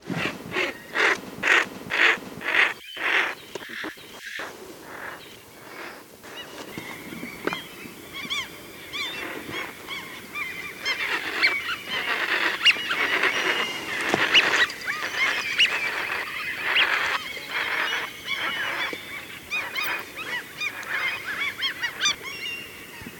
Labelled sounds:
Eurasian Wigeon (Mareca penelope)
- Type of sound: flight call
- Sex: female, male
- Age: adult
- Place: Laugen (Lake), Harstad, Troms og Finnmark, Norway
- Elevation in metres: 20
- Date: 2020-05-24 20:30
- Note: 3 males, 2 females flying around the lake displaying. MixPre3 II Telinga MK2 stereo handheld